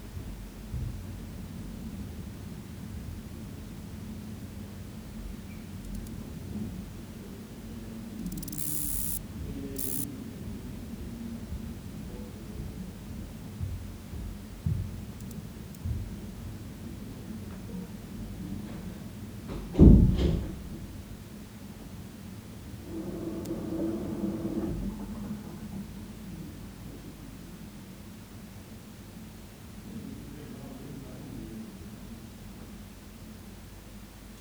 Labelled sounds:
Ctenodecticus ramburi
- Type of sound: calling song